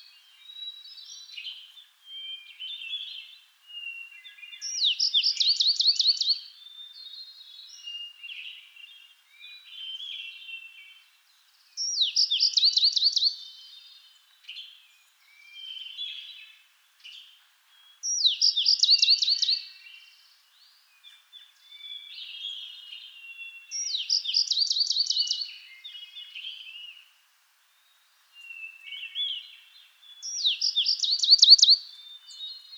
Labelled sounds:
Yellow-eyed Junco (Junco phaeonotus)
- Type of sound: song